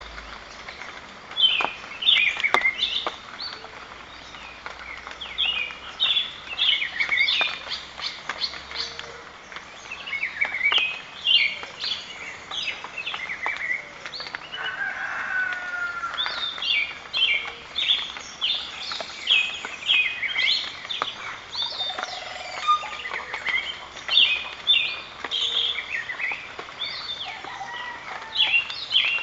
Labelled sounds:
Black-billed Thrush (Turdus ignobilis)
- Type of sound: song
- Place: La Soledad Tunnel, 20 km NW Barinitas, Barinas, Venezuela
- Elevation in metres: 1600
- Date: 2011-03-01 07:30